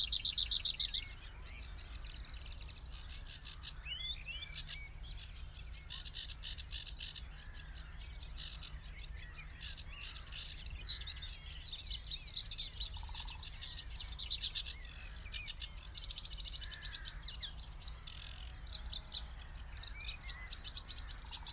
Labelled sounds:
Sedge Warbler (Acrocephalus schoenobaenus)
- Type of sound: song